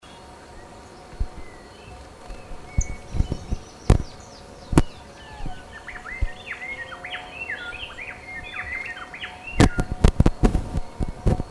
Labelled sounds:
Whiskered Wren (Pheugopedius mystacalis)
- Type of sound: song
- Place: Area natural el sutu Mistrato, Risaralda, Colombia
- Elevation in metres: 1800
- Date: 2014-01-11 08:30